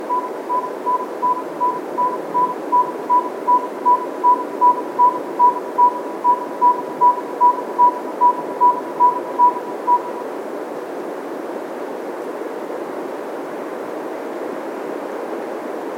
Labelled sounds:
Northern Saw-whet Owl (Aegolius acadicus)
- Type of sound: song
- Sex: male
- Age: adult
- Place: Cedar Spring, San Gabriel Mountains, Los Angeles County, California, United States
- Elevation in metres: 2100
- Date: 2020-05-12 19:18
- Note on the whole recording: Recorded at 19:18, which was 27 minutes before sunset on a foggy night. Spontaneous male advertising toots. Near a nest cavity in a dead white fir. Habitat: open forest with white fir, Jeffrey pine, sugar pine, and incense cedar. Edits: trimmed and normalized to -3 dB. Equipment: Sony PCM-M10, Sennheiser ME62, and a Telinga 22 inch parabola hand-held